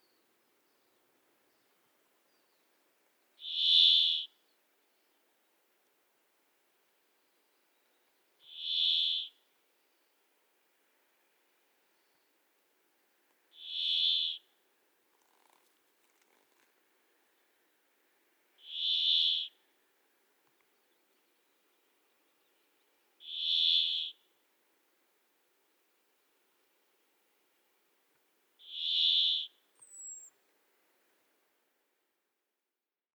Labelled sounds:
Brambling (Fringilla montifringilla)
- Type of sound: song